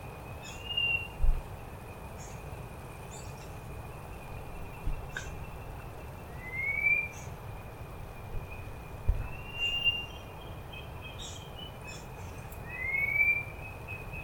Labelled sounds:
Blackcap Illadopsis (Illadopsis cleaveri)
- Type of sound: song
- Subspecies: johnsoni
- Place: Tiwai Island Wildlife Sanctuary, Sierra Leone
- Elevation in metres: 130
- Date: 2022-12-06 08:30